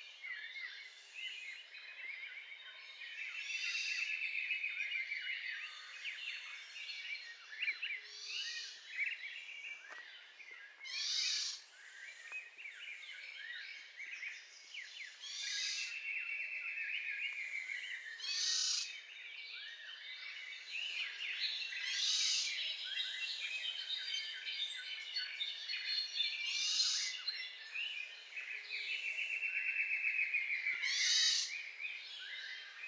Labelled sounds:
Ivory-billed Woodcreeper (Xiphorhynchus flavigaster)
- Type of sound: song